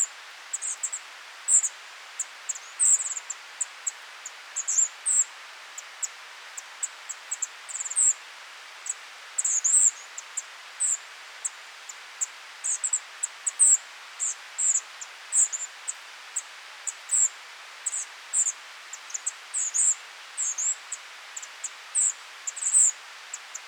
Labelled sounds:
Madeira Firecrest (Regulus madeirensis)
- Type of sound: call